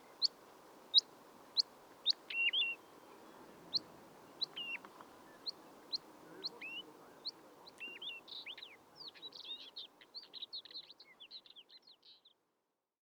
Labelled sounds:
Northern Wheatear (Oenanthe oenanthe)
- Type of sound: song